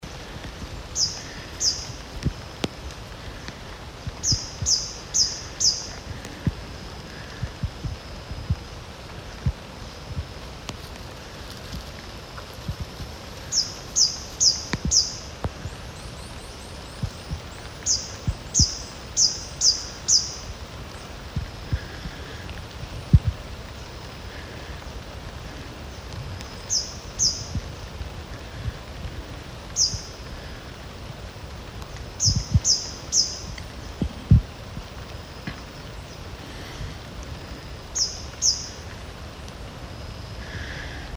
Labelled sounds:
Brown Violetear (Colibri delphinae)
- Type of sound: call
- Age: juvenile
- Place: Pichincha: Amagusa, Mashpi, Ecuador
- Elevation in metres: 1240
- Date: 2021-04-23 14:55
- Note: Juv still fed by adult